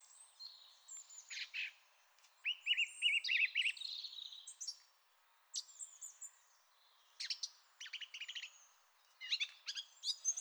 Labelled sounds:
Song Thrush (Turdus philomelos)
- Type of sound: song
- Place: F44 - LA-CHAPELLE-SUR-ERDRE, center, France
- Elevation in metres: 30
- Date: 2024-01-01 09:40